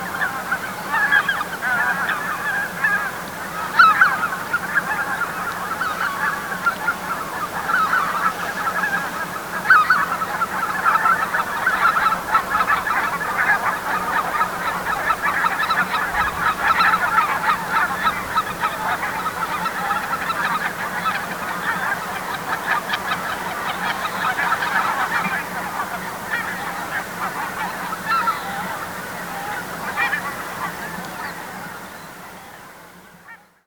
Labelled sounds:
Greater White-fronted Goose (Anser albifrons)
- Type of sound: call